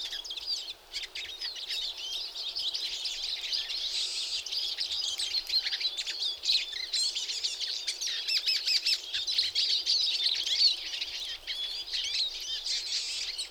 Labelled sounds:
Eurasian Siskin (Spinus spinus)